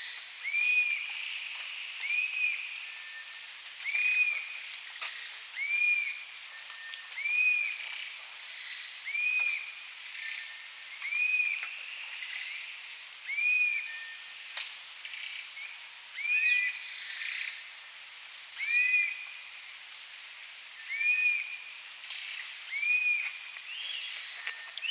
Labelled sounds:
Purplish Jacamar (Galbula chalcothorax)
- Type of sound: call